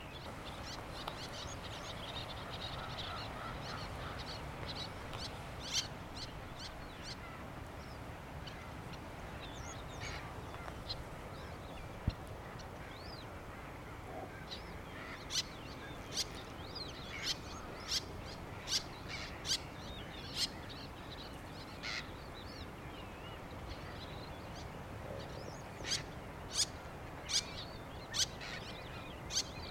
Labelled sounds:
Little Tern (Sternula albifrons)
- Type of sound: flight call
- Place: Montsià (near Els Muntells), Tarragona, Catalunya, Spain
- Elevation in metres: 0
- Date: 2022-05-22 09:00